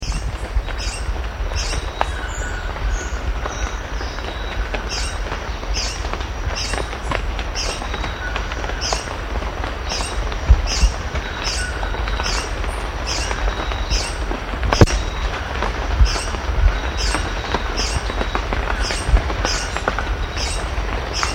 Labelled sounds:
White-whiskered Hermit (Phaethornis yaruqui)
- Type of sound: call, song
- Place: Esmeraldas: Mache-Chindul Hills: Estación Biológica Jatun Sacha Bilsa, Ecuador
- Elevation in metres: 550
- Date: 1999-10-20 08:30